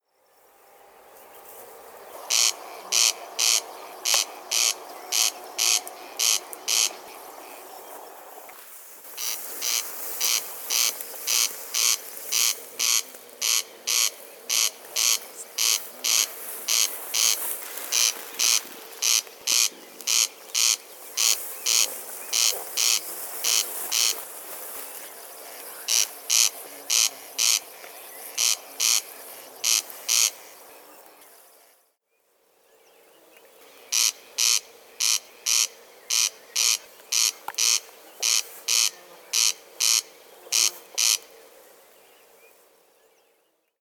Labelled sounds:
Corn Crake (Crex crex)
- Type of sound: song
- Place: Olaszliszka, Sárospataki, Borsod-Abaúj-Zemplén, Hungary
- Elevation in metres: 170
- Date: 2014-05-23 17:00